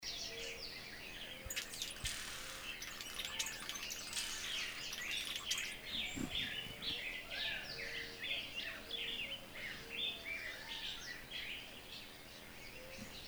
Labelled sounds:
Blue-throated Mountaingem (Lampornis clemenciae)
- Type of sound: radio static song
- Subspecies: bessophilus
- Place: Portal, Arizona, United States
- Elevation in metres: 1400
- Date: 2011-05-18 06:51